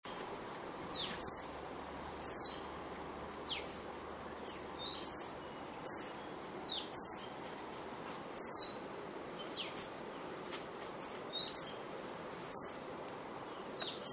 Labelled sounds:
Grey-browed Brushfinch (Arremon assimilis)
- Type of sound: song
- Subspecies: assimilis
- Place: Parque Nacional Podocarpus, San Francisco, Zamora Chinchipe, Ecuador
- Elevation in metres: 2200
- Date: 2011-10-04 07:00